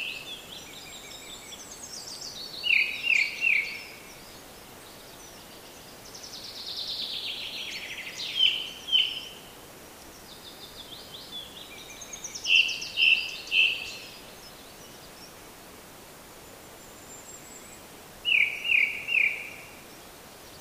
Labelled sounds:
Ring Ouzel (Turdus torquatus)
- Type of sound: song